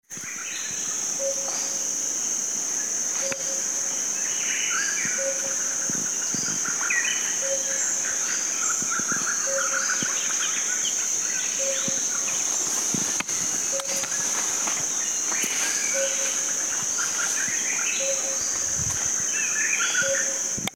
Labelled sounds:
Yellow-billed Barbet (Trachyphonus purpuratus)
- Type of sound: song
- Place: Semuliki Forest NP, Uganda
- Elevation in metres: 715
- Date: 2010-08-08 09:30